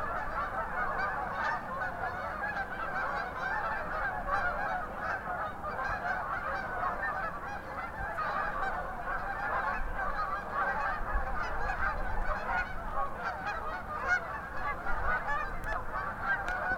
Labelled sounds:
Canada Goose (Branta canadensis)
- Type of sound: call